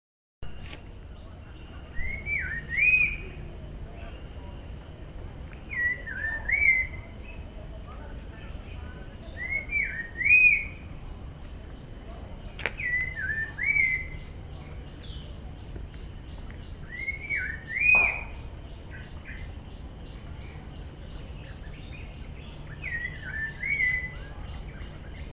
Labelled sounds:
Abbott's Babbler (Malacocincla abbotti)
- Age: adult
- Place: Thomson Nature Park (near Singapore), Singapore
- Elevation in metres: 30
- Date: 2021-04-25 08:13